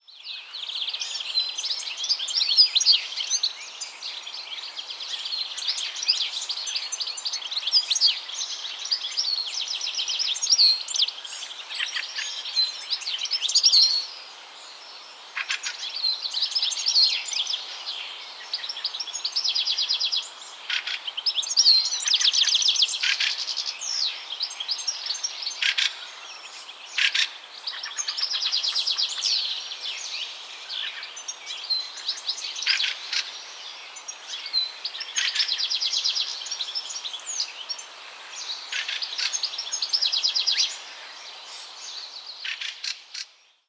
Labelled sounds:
European Goldfinch (Carduelis carduelis)
- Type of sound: song
- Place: Östersundom, Helsinki, Uusimaa, Finland
- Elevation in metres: 0
- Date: 2021-06-01 04:30